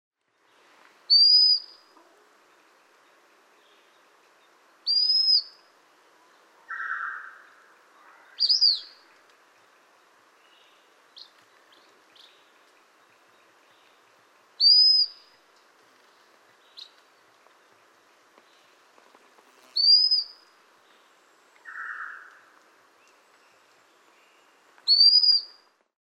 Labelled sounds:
Patagonian Tyrant (Colorhamphus parvirostris)
- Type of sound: song
- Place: PN Puyehue-Aguas Calientes, X Región, Chile
- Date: 2018-12-03 11:30